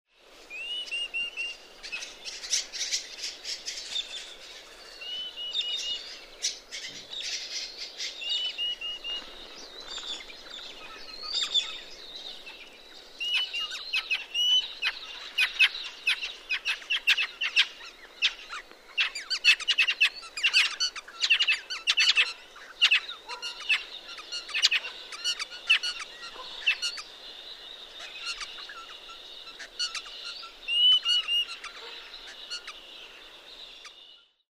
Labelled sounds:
Eastern Bluebonnet (Northiella haematogaster)
- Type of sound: call
- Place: Deniliquin area, New South Wales, Australia
- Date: 2023-10-16 18:00